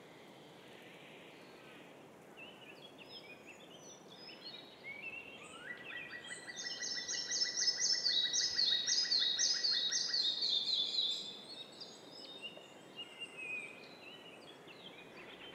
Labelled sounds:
Red-breasted Flycatcher (Ficedula parva)
- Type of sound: song
- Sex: male
- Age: adult
- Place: Zámecký park (near Vrchotovy Janovice), Benešov, Středočeský kraj, Czech Republic
- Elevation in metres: 420
- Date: 2023-05-20 11:43
- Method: in the hand
- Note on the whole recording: It was clear, 18°C. He was singing on a beech branch high above me. Many other flycatchers were singing around. This species has never appeared there before